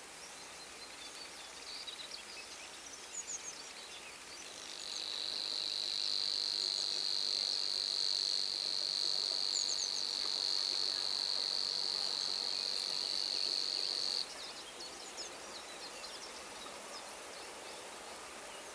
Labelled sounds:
Savi's Warbler (Locustella luscinioides)